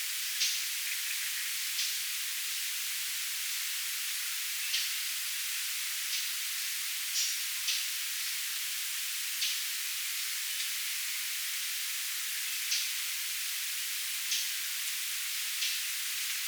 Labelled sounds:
Evergreen Forest Warbler (Bradypterus lopezi)
- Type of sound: call
- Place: Dibililo camp, Mafwemiro forest, Mpwapwa, Dodoma Region, Tanzania
- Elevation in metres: 1972
- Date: 2019-06-07 10:10